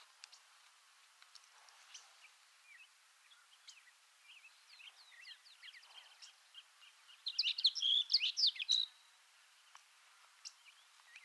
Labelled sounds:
Bell's Sparrow (Artemisiospiza belli)
- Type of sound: song